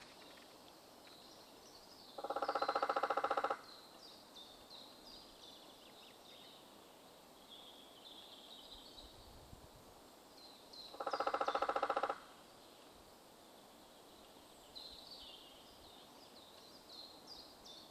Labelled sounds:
Eurasian Three-toed Woodpecker (Picoides tridactylus)
- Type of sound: drumming
- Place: Lučka Bela, Municipality of Luče, Mozirje, Slovenia
- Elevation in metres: 800
- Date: 2019-05-08 11:00